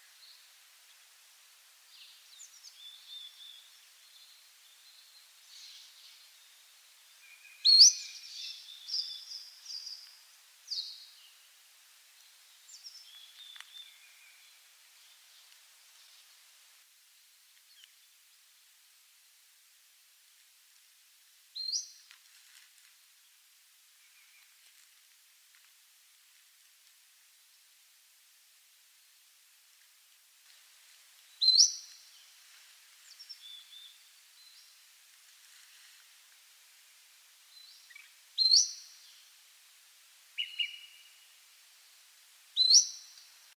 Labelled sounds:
Pacific-slope Flycatcher (Empidonax difficilis)
- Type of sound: male position note